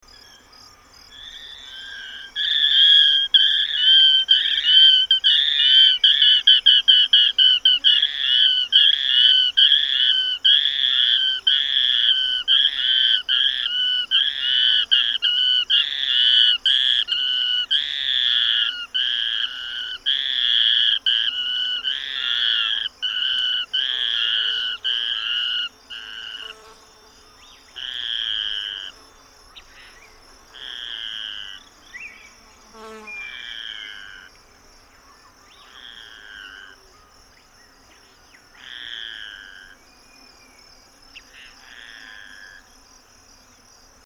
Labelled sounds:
Ocellated Crake (Micropygia schomburgkii)
- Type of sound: song
- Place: Pampa de San Lorenzo, Riberalta, Beni, Bolivia
- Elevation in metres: 160
- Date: 2013-08-30 08:10
- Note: calls from a pair of birds in response to playback. They were moving through tall grass in fairly open cerrado. One bird was seen when it flushed at our feet